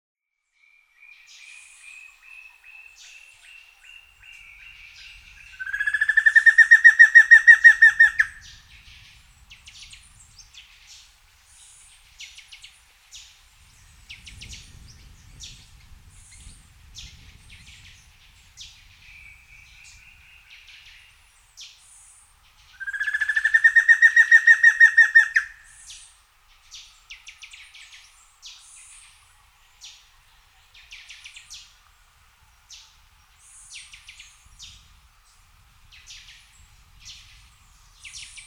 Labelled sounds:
Giant Antshrike (Batara cinerea)
- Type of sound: song
- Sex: male
- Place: Monteiro Lobato, São Paulo, Brazil
- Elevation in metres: 1400
- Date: 2012-07-01 13:00